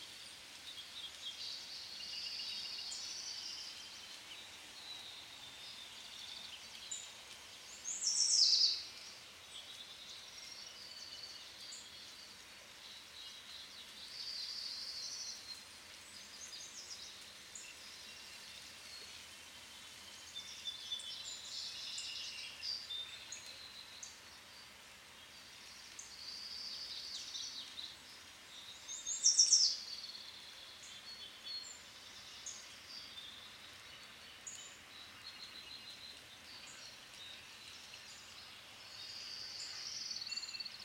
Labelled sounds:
American Yellow Warbler (Setophaga aestiva)
- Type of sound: song